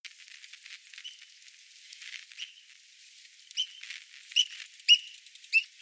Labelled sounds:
American Oystercatcher (Haematopus palliatus)
- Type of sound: call
- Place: Pitt Street Causeway, United States
- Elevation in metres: 0
- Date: 2014-08-07 08:30